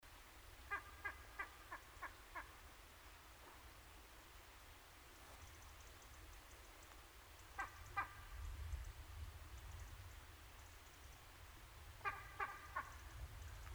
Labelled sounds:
Spanish Imperial Eagle (Aquila adalberti)
- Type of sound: flight call
- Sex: female, male
- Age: juvenile
- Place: Valle del Guadiato (near Villaviciosa de Córdoba), Córdoba, Andalucía, Spain
- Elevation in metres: 320
- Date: 2017-11-29
- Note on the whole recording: Una pareja de águilas imperiales regresando al anochecer al lugar donde duermen